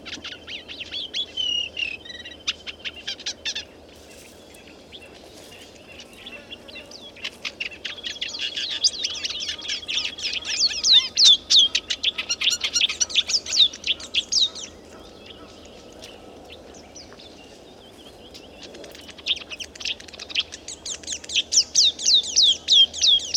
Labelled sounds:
African Reed Warbler (Acrocephalus baeticatus)
- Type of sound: song